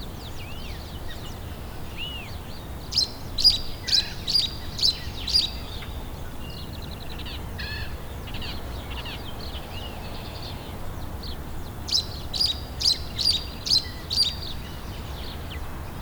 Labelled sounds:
Patagonian Sierra Finch (Phrygilus patagonicus)
- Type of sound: song